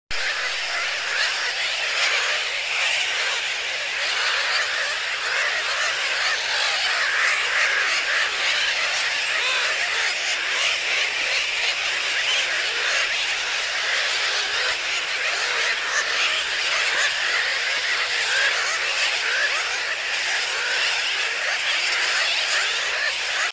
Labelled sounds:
Sooty Tern (Onychoprion fuscatus)
- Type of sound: alarm call, call
- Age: adult
- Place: Kure Atoll, United States
- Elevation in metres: 1
- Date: 2021-05-06 10:30
- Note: Breeding colony of several hundred birds, many on eggs but many birds also simply hanging out with partner/colony. Many alarm calls from human presence